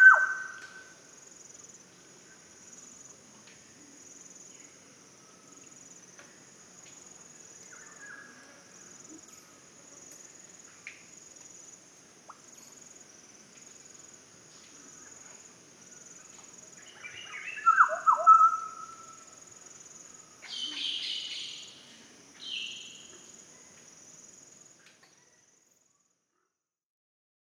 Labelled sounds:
Brown Oriole (Oriolus szalayi)
- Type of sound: song